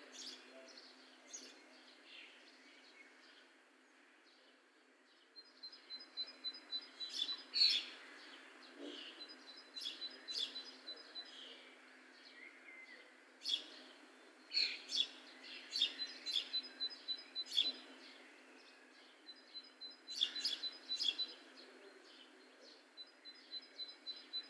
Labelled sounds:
Great Tit (Parus major)
- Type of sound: song